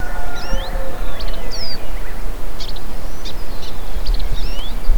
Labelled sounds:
Andean Siskin (Spinus spinescens)
- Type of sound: song
- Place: Vereda Alfaro, San Mateo, Boyacá, Colombia
- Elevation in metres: 2900
- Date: 2019-07-06 5:35